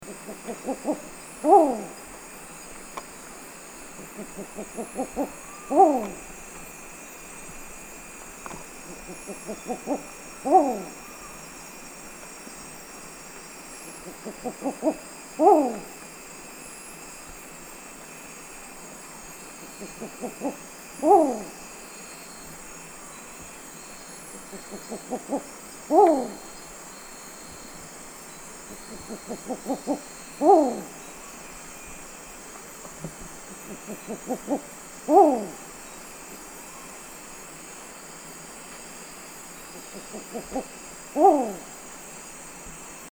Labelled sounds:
Black-banded Owl (Strix huhula)
- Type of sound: song
- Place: Pacajá, Pará, Brazil
- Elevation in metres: 100
- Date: 2017-06-12 20:00